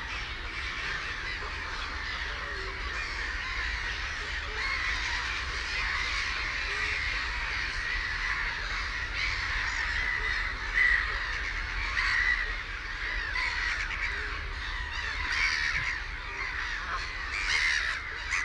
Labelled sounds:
Black-headed Gull (Chroicocephalus ridibundus)